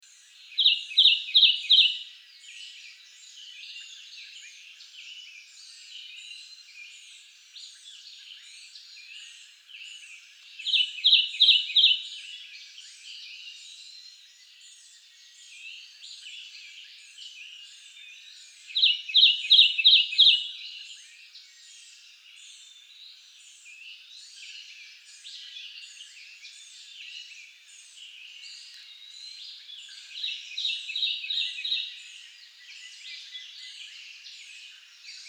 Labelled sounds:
Kentucky Warbler (Geothlypis formosa)
- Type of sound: dawn song
- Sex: male
- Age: adult
- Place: McCormack Lake, Mark Twain NF, MO, United States
- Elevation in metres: 180
- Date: 2023-05-23 05:20
- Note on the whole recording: 'song at dawn'; not seen; seemed to be about 15 m up in a tree; better after 2:14 when probably more on mic than earlier